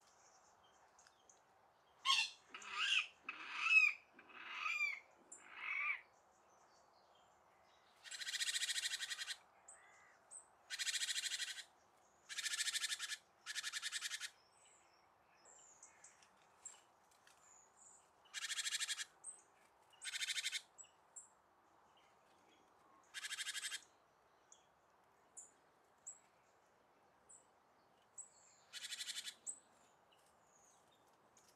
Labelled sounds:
Great Tit (Parus major)
- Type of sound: call
- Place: Hensies, Hainaut, Région wallonne, Belgium
- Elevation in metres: 20
- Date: 0205-10-23 09:00